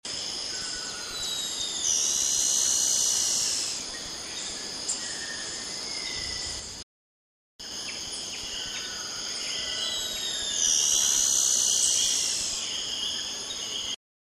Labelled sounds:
Sharpbill (Oxyruncus cristatus)
- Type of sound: song
- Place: Plateau de Lucifer (Lucifer Dékou-Dékou reserve), French Guiana
- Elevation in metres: 560
- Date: 2006-11-08 08:40
- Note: two separate songs, originally with longer interval between both